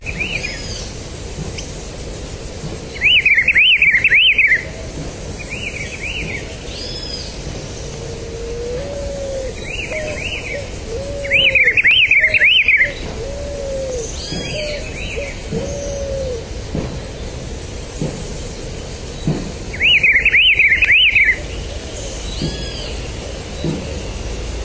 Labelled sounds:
Rufous-browed Peppershrike (Cyclarhis gujanensis)
- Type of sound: song
- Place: Maldonado, Maldonado, Uruguay
- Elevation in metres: 10